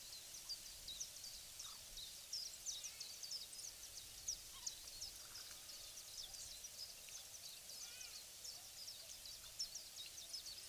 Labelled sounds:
Common Chiffchaff (Phylloscopus collybita)